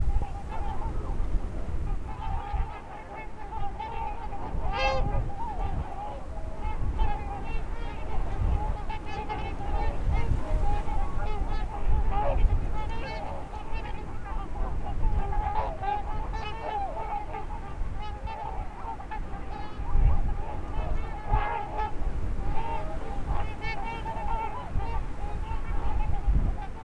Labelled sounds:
Trumpeter Swan (Cygnus buccinator)
- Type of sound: call
- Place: Swift Dam Area, Pondera County, Montana, United States
- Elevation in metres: 1400
- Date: 2016-11-19 17:32